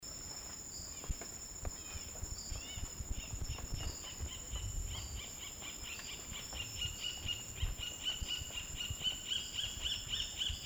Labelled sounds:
Roadside Hawk (Rupornis magnirostris)
- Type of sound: alarm call
- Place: 17km NW Pedro Vicente Maldonado, Pichincha, Ecuador
- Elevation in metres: 300
- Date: 1997-07-12 07:40